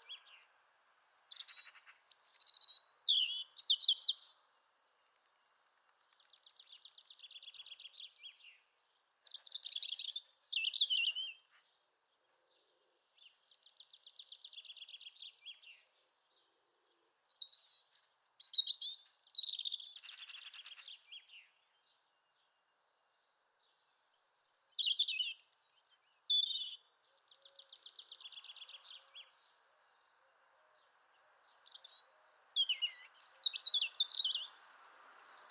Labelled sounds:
European Robin (Erithacus rubecula)
- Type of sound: song